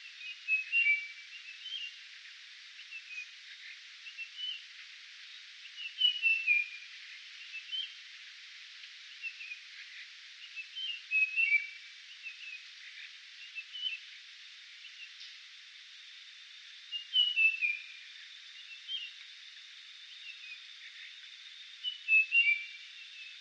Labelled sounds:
White-starred Robin (Pogonocichla stellata)
- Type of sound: song